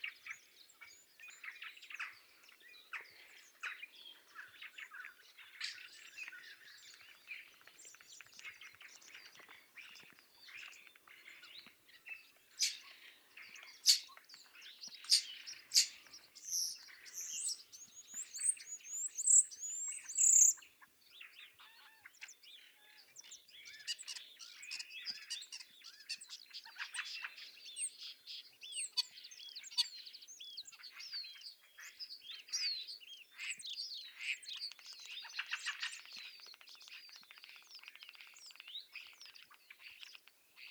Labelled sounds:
Common Starling (Sturnus vulgaris)
- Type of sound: song